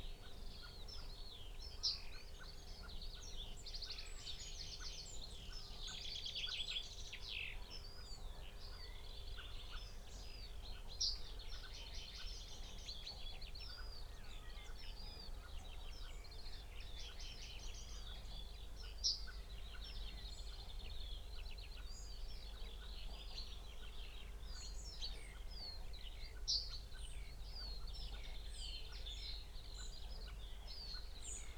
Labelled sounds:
Willow Warbler (Phylloscopus trochilus)